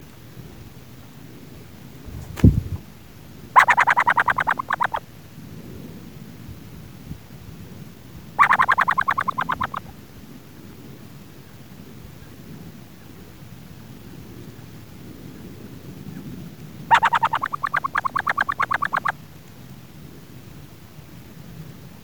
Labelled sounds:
Burrowing Owl (Athene cunicularia)
- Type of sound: song
- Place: Chochó, Sucre, Colombia
- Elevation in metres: 160
- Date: 2019-12-07 09:40